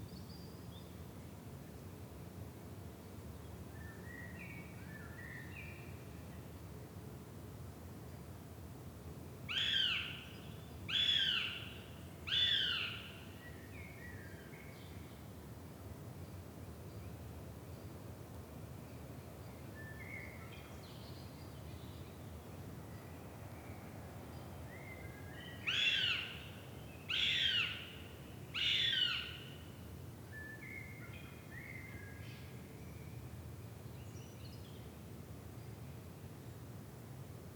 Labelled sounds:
Northern Goshawk (Accipiter gentilis)